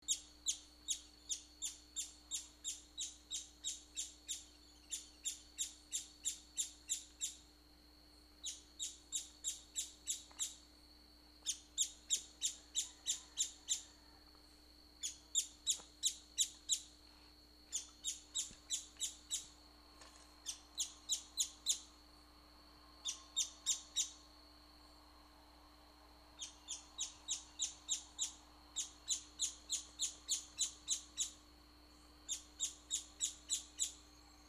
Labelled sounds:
Streak-capped Treehunter (Thripadectes virgaticeps)
- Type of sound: call
- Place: El 18, Valle del Caucae, Colombia
- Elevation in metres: 1900
- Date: 2010-02-02 10:00